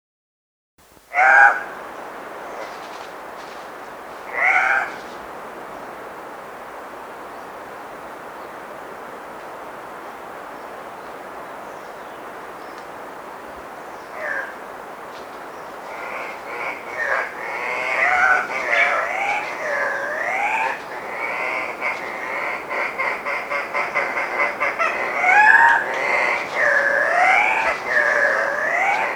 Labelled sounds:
Andean Cock-of-the-rock (Rupicola peruvianus)
- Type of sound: lekking
- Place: Yanachaga Chemillen, Peru
- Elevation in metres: 1000